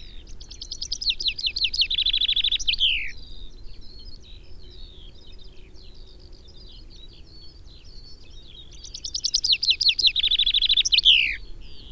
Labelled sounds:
Common Chaffinch (Fringilla coelebs)
- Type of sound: song